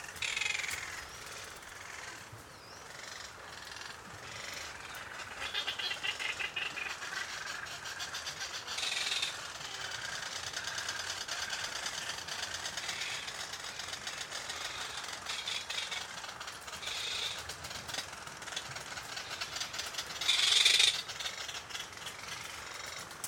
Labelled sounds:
Black Noddy (Anous minutus)
- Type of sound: call